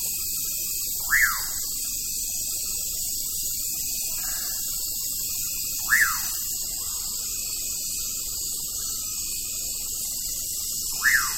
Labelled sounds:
Pauraque (Nyctidromus albicollis)
- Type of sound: song